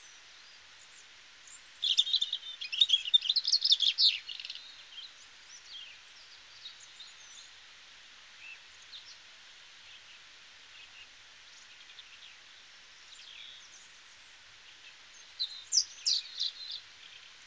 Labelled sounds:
European Robin (Erithacus rubecula)
- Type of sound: song